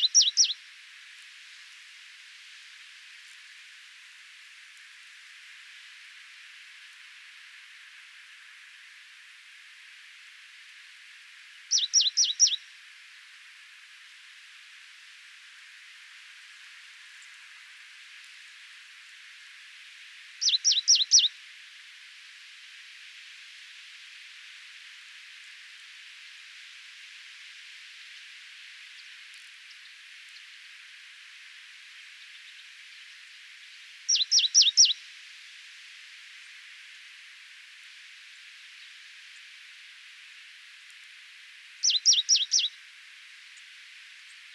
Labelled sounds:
Dusky Warbler (Phylloscopus fuscatus)
- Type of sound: song